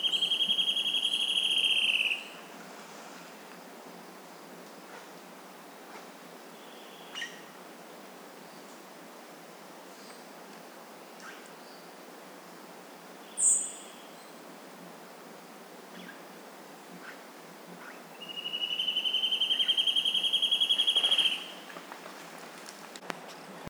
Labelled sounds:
Spot-backed Antshrike (Hypoedaleus guttatus)
- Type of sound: song